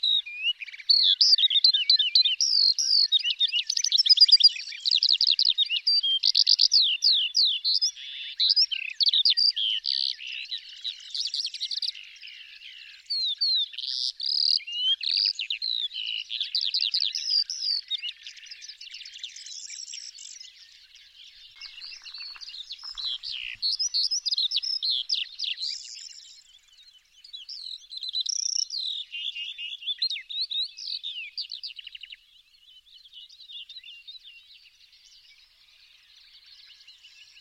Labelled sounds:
Eurasian Skylark (Alauda arvensis)
- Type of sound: song